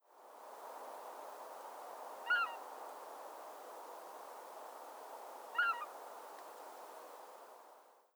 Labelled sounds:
Greater White-fronted Goose (Anser albifrons)
- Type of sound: nocturnal flight call
- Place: Tartu, Tartu City, Tartu maakond, Estonia
- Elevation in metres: 70
- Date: 2022-04-13 21:30